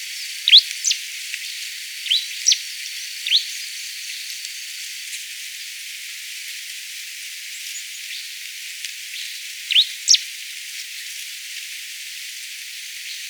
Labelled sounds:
Singing Cisticola (Cisticola cantans)
- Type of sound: song
- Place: Banda-cottage, forest edge, agricultur landscape, Mafwemiro forest, Mpwapwa, Dodoma Region, Tanzania
- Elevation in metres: 1864
- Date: 2019-06-17 16:13
- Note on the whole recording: Volume increase and high pass applied using Audacity. For the time being uploaded as Cisticola cantans but ID is uncertain!